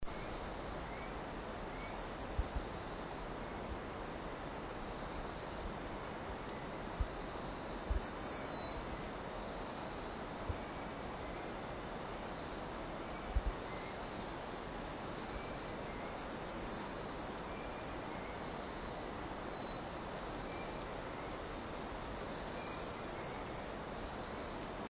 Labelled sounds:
Long-tailed Bush Warbler (Locustella caudata)
- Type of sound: song
- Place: Mount Kitanglad, Mindanao, Philippines
- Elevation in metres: 1400
- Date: 2007-02-22